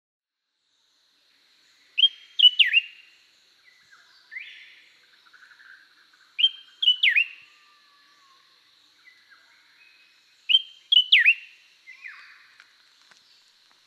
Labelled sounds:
Kretschmer's Longbill (Macrosphenus kretschmeri)
- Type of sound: song
- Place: East Usambara forest and tea plantation area, Tanga, Tanzania
- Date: 2019-11-04 07:30